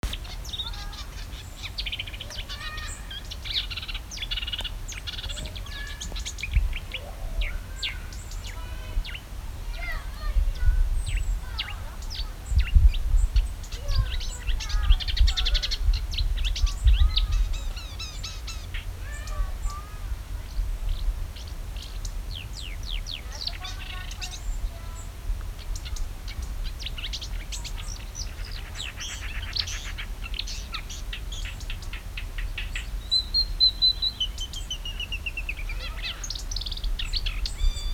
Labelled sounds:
Marsh Warbler (Acrocephalus palustris)
- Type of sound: song
- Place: Øygarden kommune, Vestland, Norway
- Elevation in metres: 20
- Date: 2020-06-10 14:00
- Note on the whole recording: Bird singing in a gathering of small trees / bushes of maple and rowan. Next to mall stream and area with old grass. Some houses quite close. Singing for periods and longer periods quiet